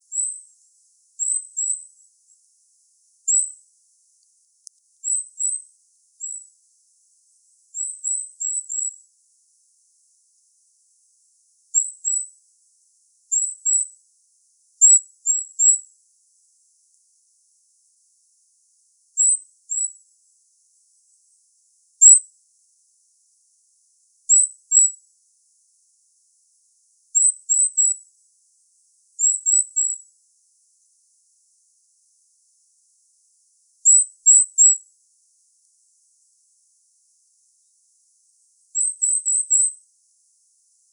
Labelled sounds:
Goldcrest (Regulus regulus)
- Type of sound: call
- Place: Augsburg, Siebentischwald, east Siebenbrunner Quellflur, Germany
- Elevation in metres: 500
- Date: 2014-11-01 09:00
- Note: --in mixed forest